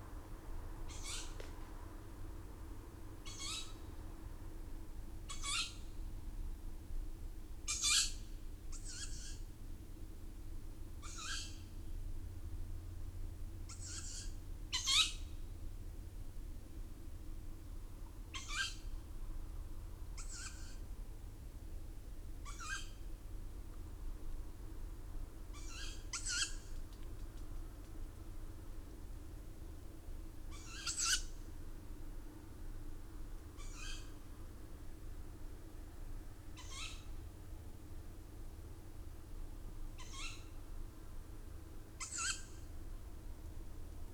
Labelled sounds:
Tawny Owl (Strix aluco)
- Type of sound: call